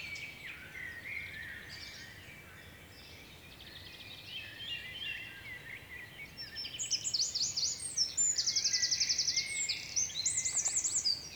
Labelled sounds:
Eurasian Wren (Troglodytes troglodytes)
- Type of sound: song